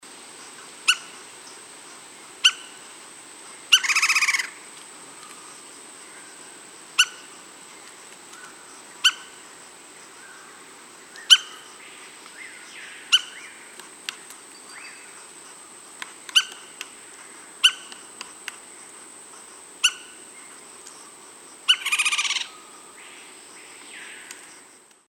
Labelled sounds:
Lineated Woodpecker (Dryocopus lineatus)
- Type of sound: call
- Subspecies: lineatus
- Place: Floresta Nacional do Tapajós, km67, Brazil
- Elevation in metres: 170
- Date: 2000-11-26 10:19
- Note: Terra firme forest. Two birds on a dead tree